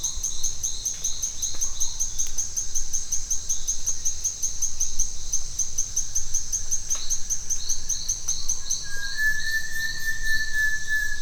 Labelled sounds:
Streak-chested Antpitta (Hylopezus perspicillatus)
- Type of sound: song